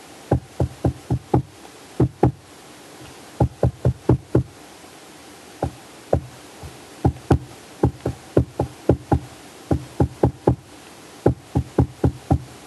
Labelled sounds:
Black Woodpecker (Dryocopus martius)
- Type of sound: drumming